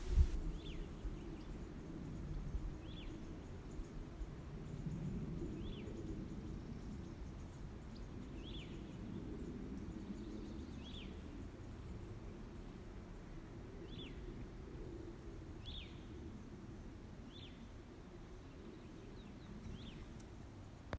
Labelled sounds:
Cassin's Finch (Haemorhous cassinii)
- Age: juvenile
- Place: Gnat Flats, Taneum Ridge, Kittitas County, Washington, United States
- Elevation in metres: 1200
- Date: 2018-06-30 14:30
- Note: Recorded with iPhone Voice Memos and converted to mp3. No modifications to recording. Bird was sitting at the very top of a coniferous tree, calling monotonously